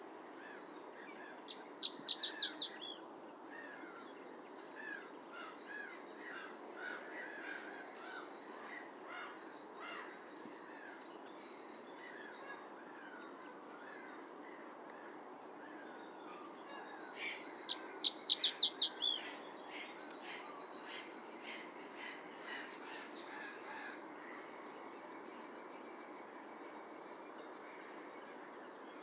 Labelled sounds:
Common Reed Bunting (Emberiza schoeniclus)
- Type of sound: song
- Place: Stora Tuvan, Umeå, Västerbottens län, Sweden
- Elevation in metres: 0
- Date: 2018-05-07 06:00